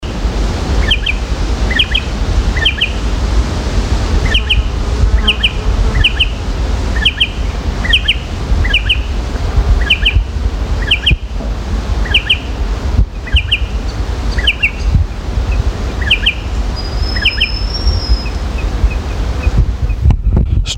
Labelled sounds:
Striated Pardalote (Pardalotus striatus)
- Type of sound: call
- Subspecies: substriatus
- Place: Collie Burn, Shire of Collie, Western Australia, Australia
- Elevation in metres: 200
- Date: 1997-09-20 09:30